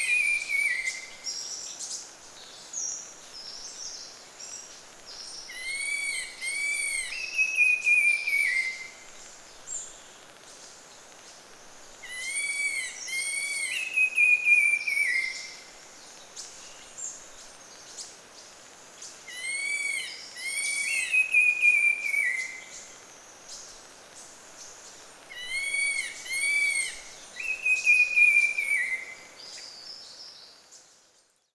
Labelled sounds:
Spectacled Barwing (Actinodura ramsayi)